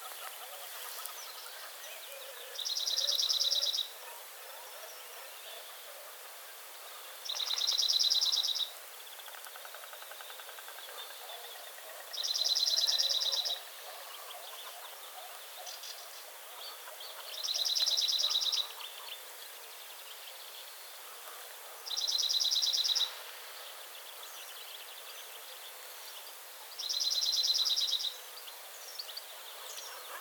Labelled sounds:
Cirl Bunting (Emberiza cirlus)
- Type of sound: song
- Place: Ervedal, Avis, Portalegre, Portugal
- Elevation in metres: 200
- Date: 2024-03-20 09:30